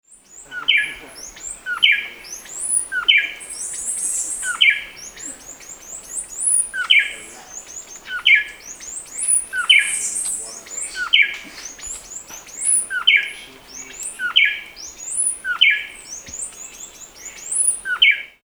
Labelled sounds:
Grey-breasted Wood Wren (Henicorhina leucophrys)
- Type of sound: song
- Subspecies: composita
- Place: Honduras Cusuco National Park, Honduras
- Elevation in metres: 1594
- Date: 2012-07-06 07:00